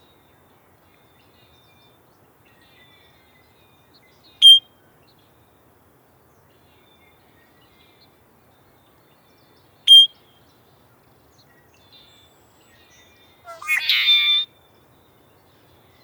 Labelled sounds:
Red-winged Blackbird (Agelaius phoeniceus)